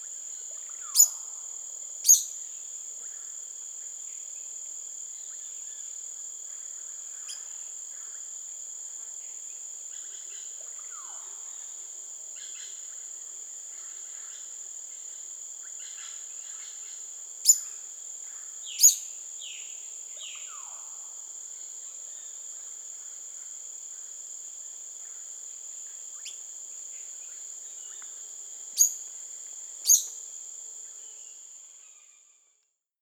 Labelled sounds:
Yellow-olive Flatbill (Tolmomyias sulphurescens)
- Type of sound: call